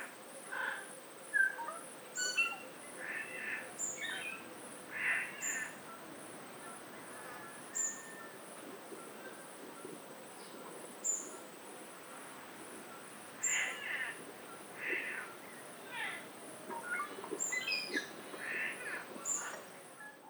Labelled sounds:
Splendid Starling (Lamprotornis splendidus)
- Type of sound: call